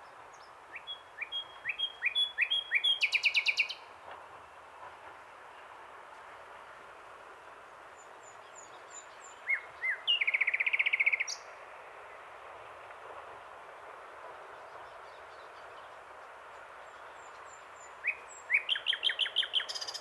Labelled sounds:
Common Nightingale (Luscinia megarhynchos)
- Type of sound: song